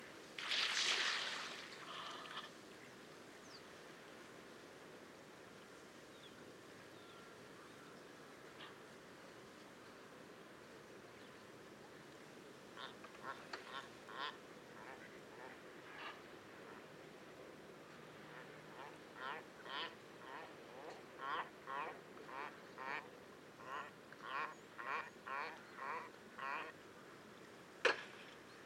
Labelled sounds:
Egyptian Goose (Alopochen aegyptiaca)
- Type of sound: call
- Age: adult
- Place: Zone d'immersion de Willemeau, Tournai, Hainaut, Wallonie, Belgium
- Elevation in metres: 40
- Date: 2020-11-18 10:15
- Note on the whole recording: Two birds land on the water and scream, then fly away